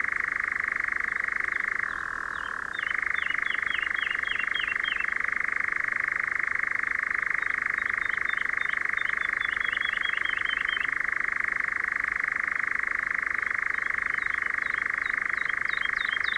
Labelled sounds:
European Nightjar (Caprimulgus europaeus)
- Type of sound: song